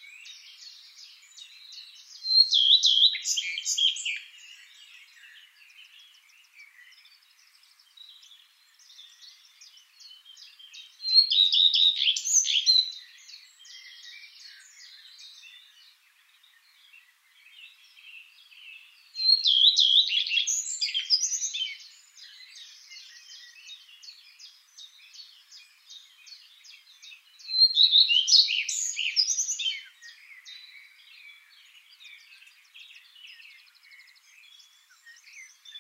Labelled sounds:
Common Redstart (Phoenicurus phoenicurus)
- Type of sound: song